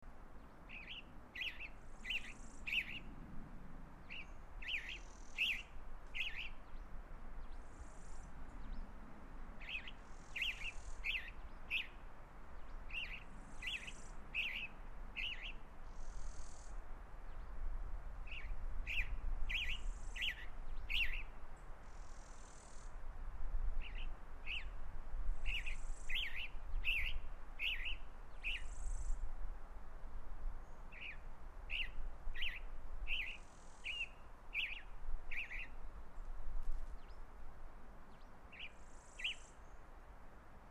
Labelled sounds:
Flame-colored Tanager (Piranga bidentata)
- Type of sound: song
- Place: Iturbide, Nuevo Leon, Mexico
- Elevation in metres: 2000
- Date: 2006-05-14 10:40